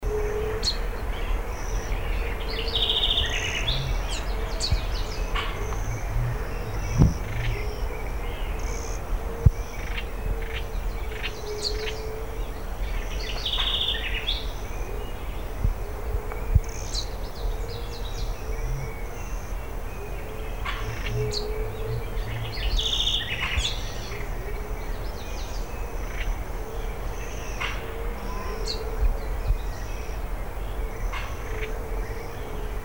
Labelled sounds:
Blue-billed Curassow (Crax alberti)
- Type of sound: song
- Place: Reserva Los Besotes_Vereda Los Besotes (Cerro Los Besotes), municipio Valledupar, Cesar, Colombia
- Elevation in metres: 370
- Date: 2001-05-27 07:00